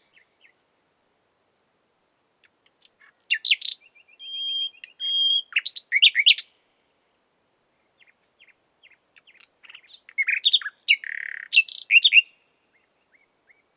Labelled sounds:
Common Nightingale (Luscinia megarhynchos)
- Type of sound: song